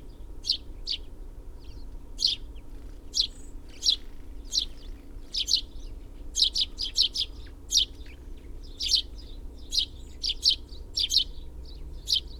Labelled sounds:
Eurasian Tree Sparrow (Passer montanus)
- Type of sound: call